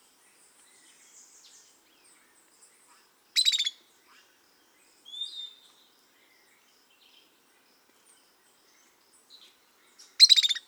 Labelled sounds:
Fork-tailed Tody-Tyrant (Hemitriccus furcatus)
- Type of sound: song